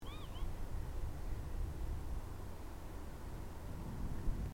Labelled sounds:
Northern Lapwing (Vanellus vanellus)
- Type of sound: flight call, nocturnal flight call
- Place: Herford, Mozartstraße (near Herford), Detmold, Nordrhein-Westfalen, Germany
- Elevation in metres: 100
- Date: 2023-02-21 02:00
- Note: Thanks to Neville for helping with the id!